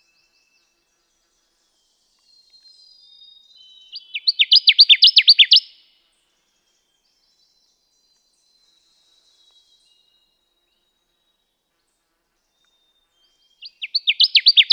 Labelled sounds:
Connecticut Warbler (Oporornis agilis)
- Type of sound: song